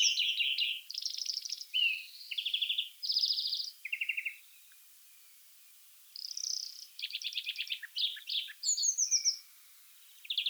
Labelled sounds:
European Greenfinch (Chloris chloris)
- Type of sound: song